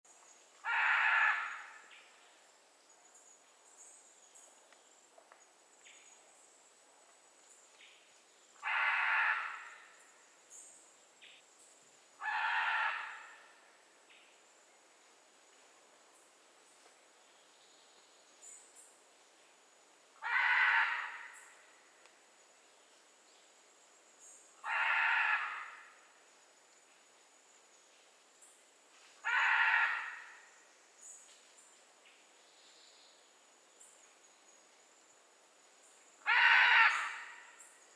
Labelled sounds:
Red-and-green Macaw (Ara chloropterus)
- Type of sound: call
- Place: Sadiri Lodge, Bolivia
- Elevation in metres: 900
- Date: 2023-11-03 18:18